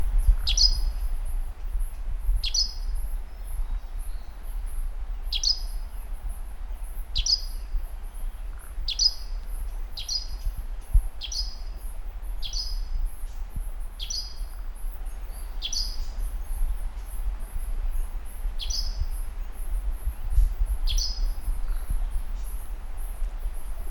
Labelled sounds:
African Blue Flycatcher (Elminia longicauda)
- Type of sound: song
- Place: Bamenda Highlands, Cameroon
- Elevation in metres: 2118
- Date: 2008-11-21 16:46